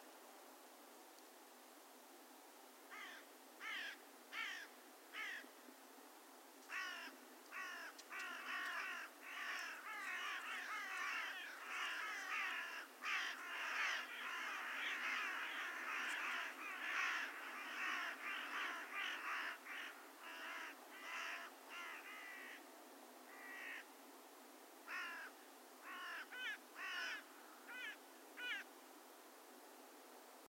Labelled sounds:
Carrion Crow (Corvus corone)
- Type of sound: call